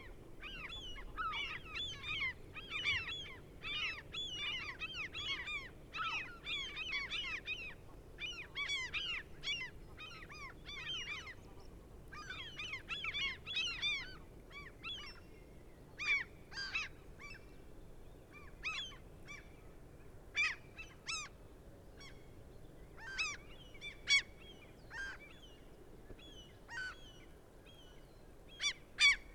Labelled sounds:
Common Gull (Larus canus)
- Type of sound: flight call